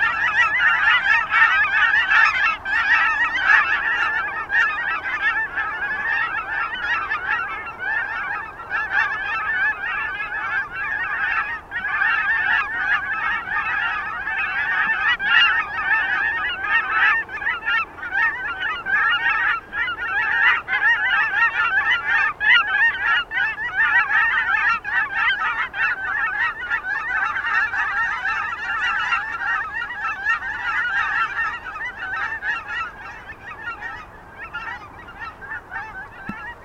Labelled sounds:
Cackling Goose (Branta hutchinsii)
- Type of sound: call